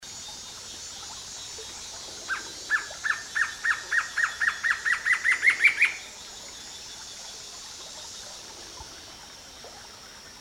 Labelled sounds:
Black-crested Antshrike (Sakesphorus canadensis)
- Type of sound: song
- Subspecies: intermedius
- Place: Colombia Finca La Pradera, Parroquia Remolinos, Municipio Puerto Lopez, Meta, Colombia
- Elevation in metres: 400
- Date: 2000-04-21